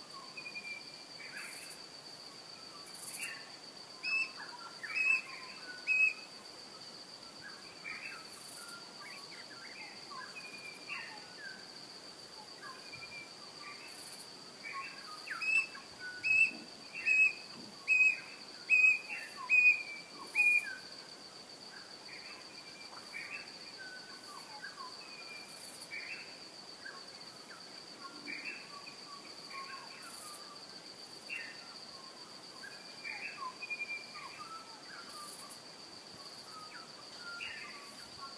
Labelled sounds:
Brush Cuckoo (Cacomantis variolosus)
- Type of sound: call